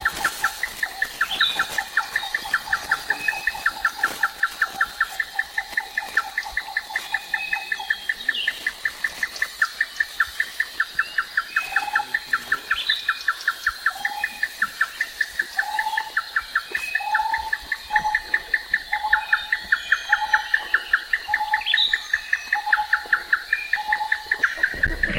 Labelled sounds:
Bornean Barbet (Psilopogon eximius)
- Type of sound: song
- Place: Bakalalan, Sarawak, Borneo, Malaysia
- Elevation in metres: 1200
- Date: 2014-11-04 09:00